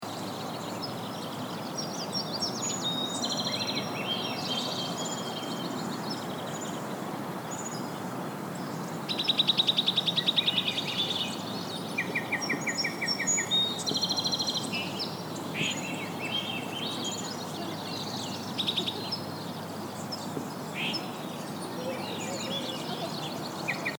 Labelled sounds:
Swainson's Thrush (Catharus ustulatus)
- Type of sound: song
- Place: Mission Trails-Kwaay Paay Peak Hike (near San Diego), San Diego County, California, United States
- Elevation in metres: 90
- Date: 2021-05-08 06:30
- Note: Rolled off below 144Hz for traffic noise. Bird singing from deep within riparian area along San Diego River